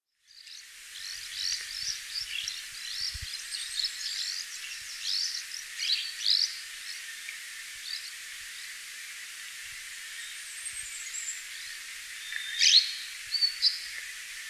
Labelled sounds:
Pale-footed Swallow (Orochelidon flavipes)
- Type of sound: call
- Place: Villa Rica-Oxapampa road, Pasco, Peru
- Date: 2008-08-03 09:00
- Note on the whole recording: ID certainty 100%. (Archiv. tape 536 side A track 145 seq. A)